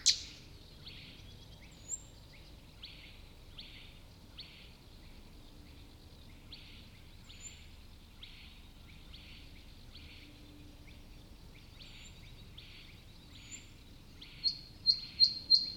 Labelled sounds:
Thrush Nightingale (Luscinia luscinia)
- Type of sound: song